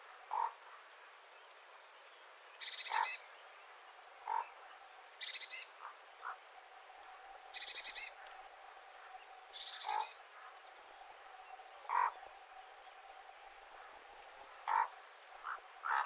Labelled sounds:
Yellowhammer (Emberiza citrinella)
- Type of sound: song